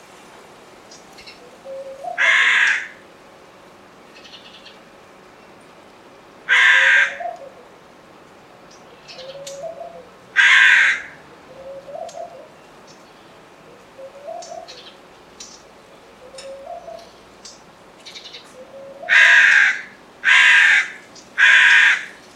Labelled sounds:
Hooded Crow (Corvus cornix)
- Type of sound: call
- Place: Dahab, Dahab, South Sinai Governorate, Egypt
- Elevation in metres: 10
- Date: 2024-03-30 07:17
- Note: breeding pair